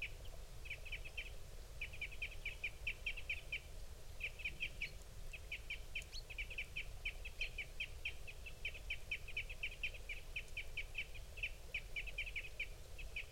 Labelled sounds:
Red Crossbill (Loxia curvirostra)